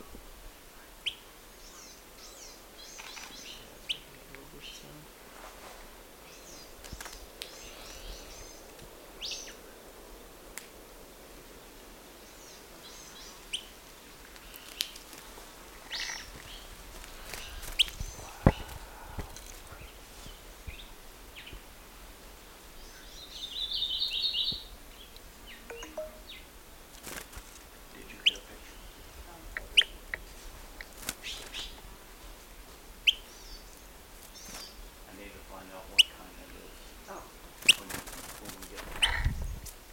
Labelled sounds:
Pine Flycatcher (Empidonax affinis)
- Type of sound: call
- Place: Aliso Spring, Pima County, Arizona, United States
- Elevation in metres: 1800
- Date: 2016-06-17 06:00